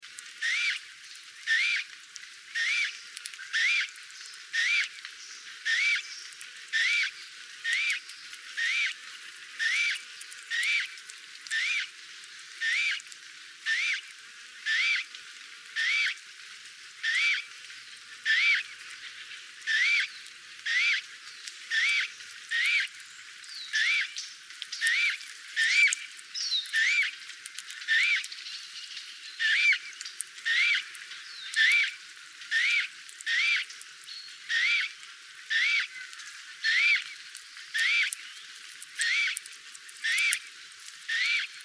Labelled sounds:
Eurasian Bullfinch (Pyrrhula pyrrhula)
- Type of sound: call
- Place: Källedalen, Fröstorp, Tibro, Västergötland, Sweden
- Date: 2006-08-25
- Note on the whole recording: calls from juvenile